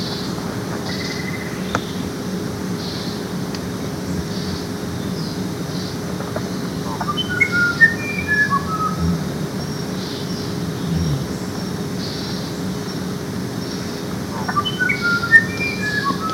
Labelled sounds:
Musician Wren (Cyphorhinus arada)
- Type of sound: song